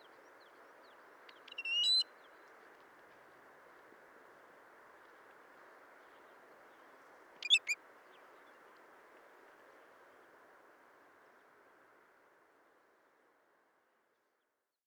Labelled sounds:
American Golden Plover (Pluvialis dominica)
- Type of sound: alarm call